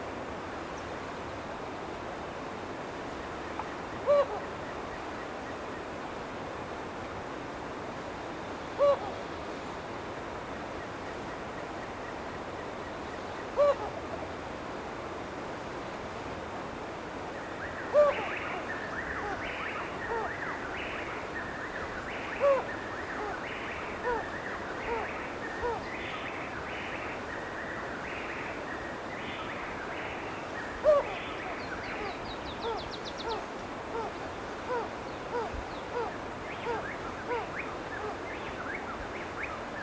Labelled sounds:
Jocotoco Antpitta (Grallaria ridgelyi)